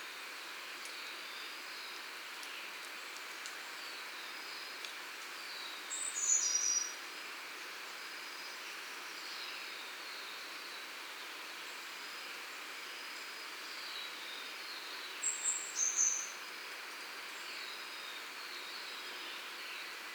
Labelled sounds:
Snowy-browed Flycatcher (Ficedula hyperythra)
- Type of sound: song